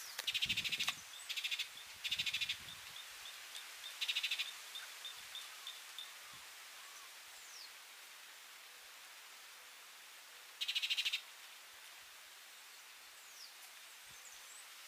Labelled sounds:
Narrow-billed Tody (Todus angustirostris)
- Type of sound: call
- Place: Zapoten, Dominican Republic
- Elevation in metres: 2000
- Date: 2016-03-21 09:00